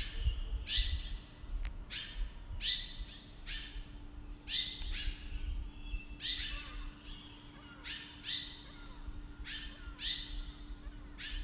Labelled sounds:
Austral Thrush (Turdus falcklandii)